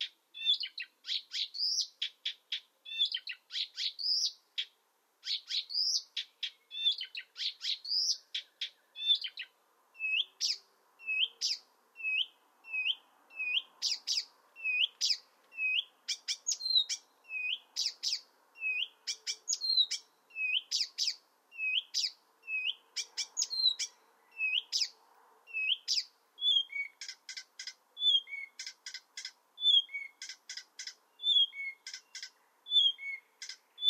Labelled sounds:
Blyth's Reed Warbler (Acrocephalus dumetorum)
- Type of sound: song